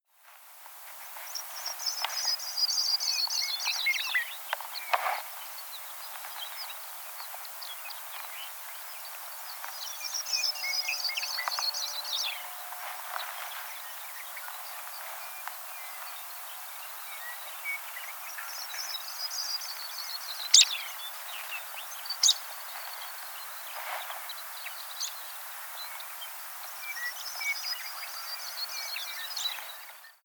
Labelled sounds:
Sprague's Pipit (Anthus spragueii)
- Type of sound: song
- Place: Bitter Creek Wilderness Study Area, Valley County, Montana, United States
- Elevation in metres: 900
- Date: 2015-06-22
- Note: Field Number: MT2015 JRS 25; short grass prairie